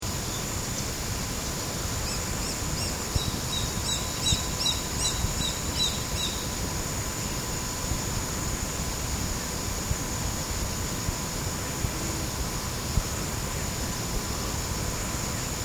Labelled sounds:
Variable Goshawk (Accipiter hiogaster)
- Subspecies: albiventris
- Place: Taman Anggrek, Kai Kecil, Indonesia
- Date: 1994-04-25 8:25